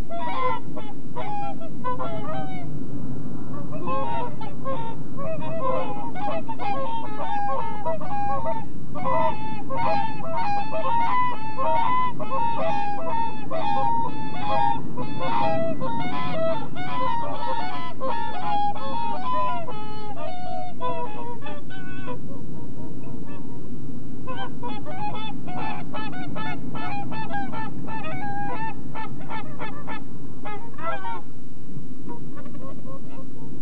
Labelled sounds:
Whooper Swan (Cygnus cygnus)
- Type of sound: call